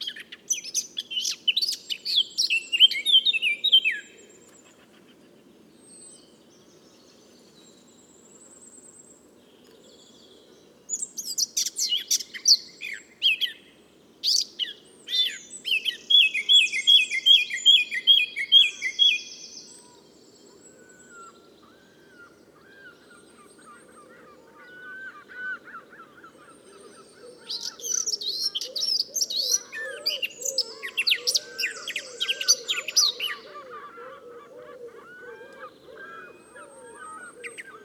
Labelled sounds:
Eurasian Blackcap (Sylvia atricapilla)
- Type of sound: song